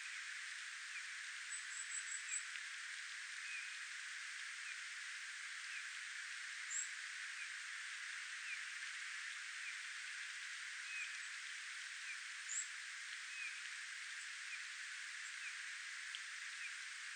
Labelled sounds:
Goldcrest (Regulus regulus)
- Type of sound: call